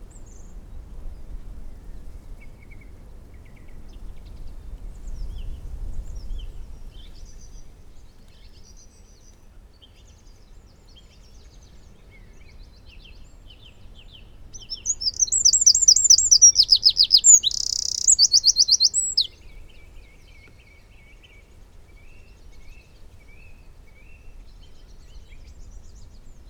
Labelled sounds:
Eurasian Wren (Troglodytes troglodytes)